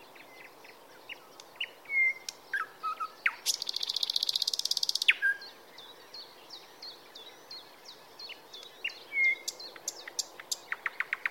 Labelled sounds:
Thrush Nightingale (Luscinia luscinia)
- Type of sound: song